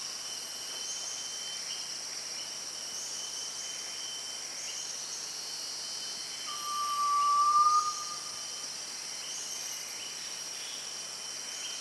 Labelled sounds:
Garnet Pitta (Erythropitta granatina)
- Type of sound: song